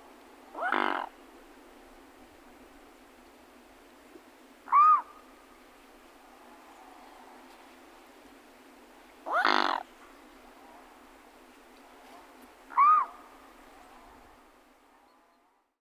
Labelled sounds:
Mute Swan (Cygnus olor)
- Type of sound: call